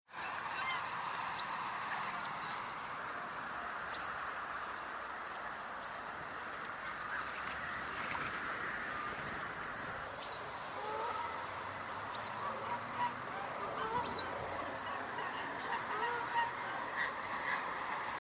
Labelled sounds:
White Wagtail (Motacilla alba)
- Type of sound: song
- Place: Genneper Parken, Eindhoven, Noord-Brabant, Netherlands
- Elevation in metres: 20
- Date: 2019-04-19 16:30